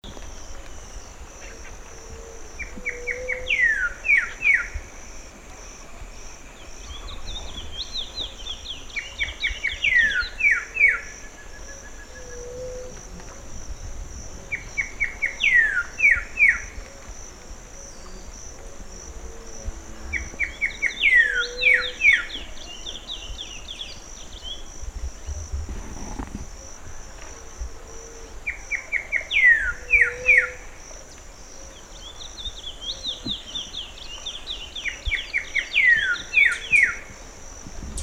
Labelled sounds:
Blue-grey Saltator (Saltator coerulescens)
- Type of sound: song
- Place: Floresta Estadual Rio Preto-Jacundá, Machadinho d'Oeste, Rondônia, Brazil
- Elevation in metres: 80
- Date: 2014-02-01 16:00